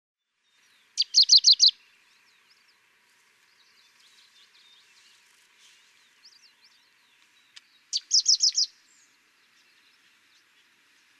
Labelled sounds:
Tickell's Leaf Warbler (Phylloscopus affinis)
- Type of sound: song
- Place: Beishan National Forest Park, Qinghai, China
- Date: 2019-07-06 06:00